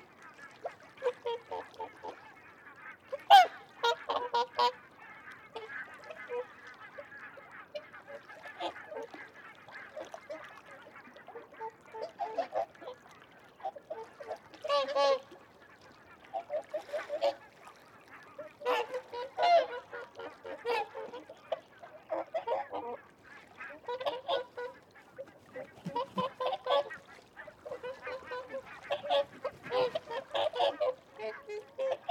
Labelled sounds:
Whooper Swan (Cygnus cygnus)
- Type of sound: call